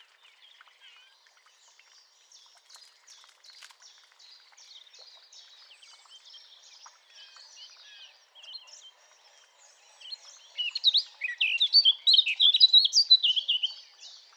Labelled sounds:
Eurasian Blackcap (Sylvia atricapilla)